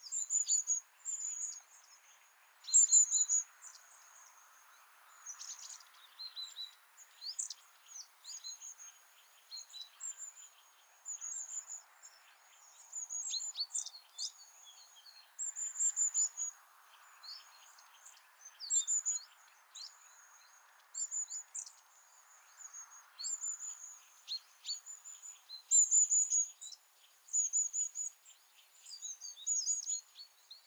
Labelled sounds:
Long-tailed Tit (Aegithalos caudatus)
- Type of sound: call